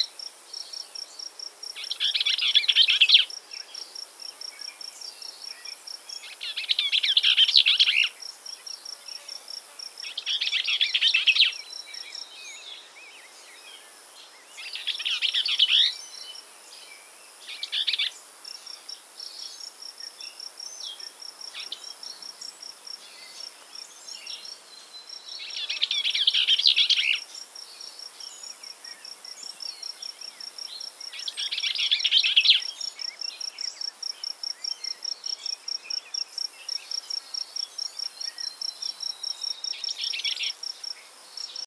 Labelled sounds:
Bell's Vireo (Vireo bellii)
- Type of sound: song